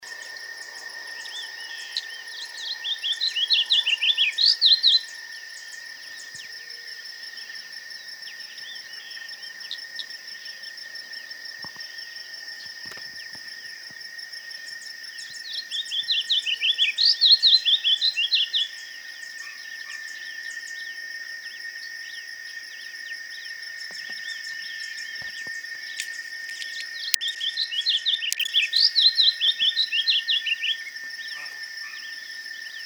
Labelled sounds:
Southern Yellowthroat (Geothlypis velata)
- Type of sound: song
- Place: Ubatuba. Ubatumirim, Brazil
- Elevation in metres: 0
- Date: 2012-01-12 05:15
- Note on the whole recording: Marshy area with scattered trees